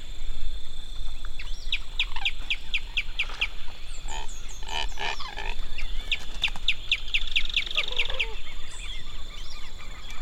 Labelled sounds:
Band-tailed Hornero (Furnarius figulus)
- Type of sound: call